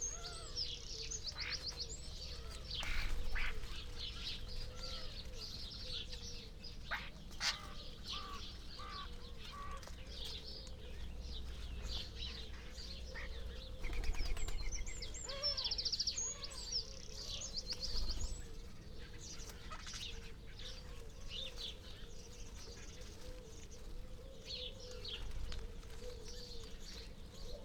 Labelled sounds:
Common Starling (Sturnus vulgaris)
- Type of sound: call